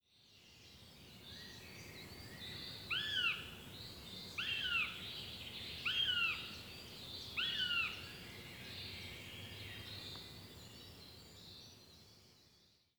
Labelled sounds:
Northern Goshawk (Accipiter gentilis)
- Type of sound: call
- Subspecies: gentilis
- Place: Naturpark Stromberg-Heuchelberg, Baden-Württemberg, Germany
- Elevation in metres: 400
- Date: 2020-05-17 08:48